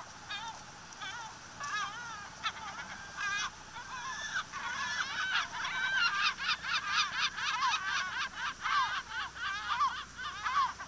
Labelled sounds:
Lesser Black-backed Gull (Larus fuscus)
- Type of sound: nocturnal flight call